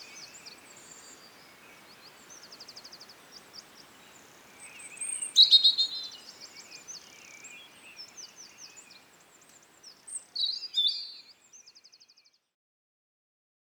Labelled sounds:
European Robin (Erithacus rubecula)
- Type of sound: song